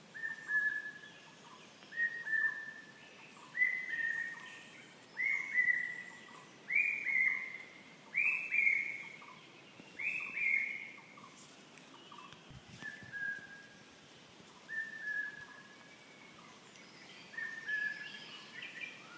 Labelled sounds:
Dark Hawk-Cuckoo (Hierococcyx bocki)